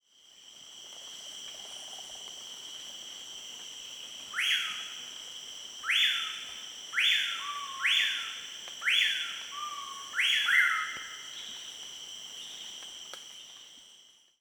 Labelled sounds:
Screaming Piha (Lipaugus vociferans)
- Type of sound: call
- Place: Savanes incluses de la crique Nancibo, French Guiana
- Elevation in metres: 10
- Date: 2021-05-08 09:30